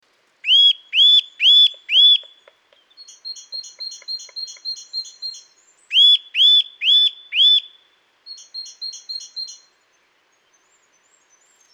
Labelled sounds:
Eurasian Nuthatch (Sitta europaea)
- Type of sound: song
- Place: Lac d'Eupen, Eupen, Liège, Belgium
- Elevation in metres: 400
- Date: 2015-03-22